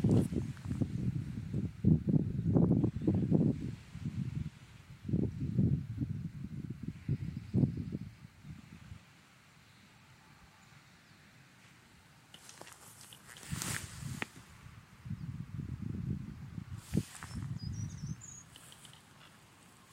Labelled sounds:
Short-toed Treecreeper (Certhia brachydactyla)
- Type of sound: song